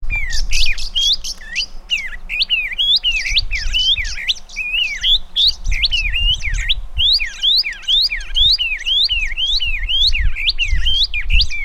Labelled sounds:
Karamoja Apalis (Apalis karamojae)
- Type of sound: song
- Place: Grumeti Airstrip, Serengeti National Park, Tanzania
- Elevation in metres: 1500
- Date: 2010-08-03 14:00
- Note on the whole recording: Calls are from group of excited birds (6 in group) provoked by playback. Responded very well to playback, as had not been seen prior to doing so and then after initial playback, continued to respond for about 10 minutes. Birds seen at distance of approx. 10m, perching and moving between branch ends and interiors of trees. Habitat: large stand of Whistling-thorn Acacia (Acacia dreparalobium) trees